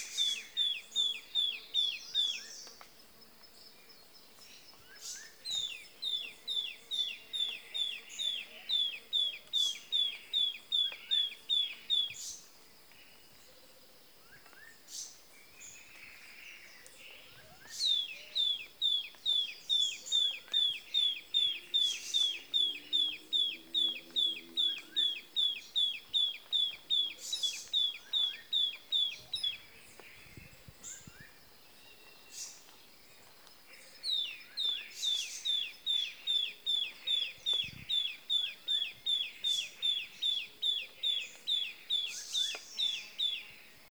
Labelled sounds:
Crescent-chested Puffbird (Malacoptila striata)
- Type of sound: song